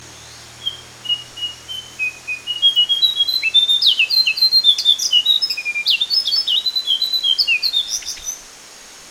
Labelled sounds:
Lesser Shortwing (Brachypteryx leucophris)
- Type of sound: song
- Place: Subo, Apui, Alor, Indonesia
- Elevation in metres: 1000
- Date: 2009-12-06 08:00